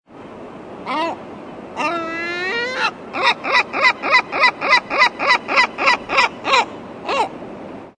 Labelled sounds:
Yellow-legged Gull (Larus michahellis)
- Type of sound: song
- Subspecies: atlantis
- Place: Montaña Clara, Lanzarote, Las Palmas, Canary Islands, Spain
- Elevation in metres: 200
- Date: 2019-12-18 07:00